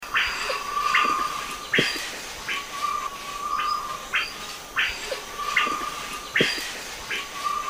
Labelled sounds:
Black Curassow (Crax alector)
- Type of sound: alarm call
- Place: Junglaven Lodge, Amazonas, Venezuela
- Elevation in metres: 120
- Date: 2009-03-07